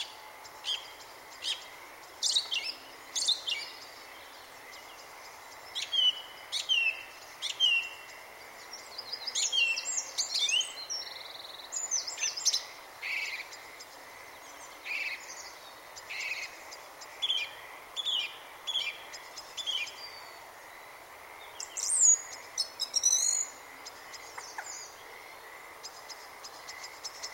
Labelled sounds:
Song Thrush (Turdus philomelos)
- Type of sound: song